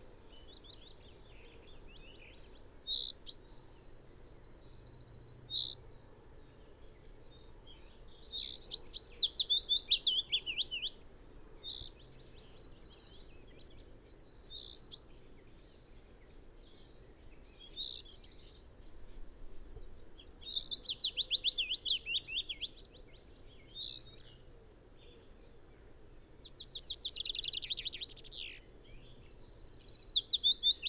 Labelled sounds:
Willow Warbler (Phylloscopus trochilus)
- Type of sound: song